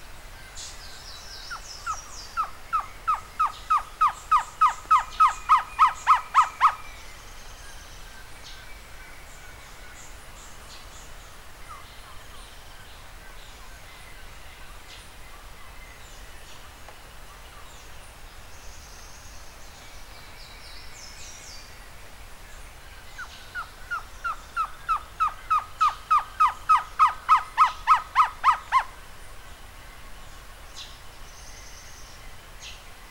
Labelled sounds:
Surucua Trogon (Trogon surrucura)
- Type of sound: song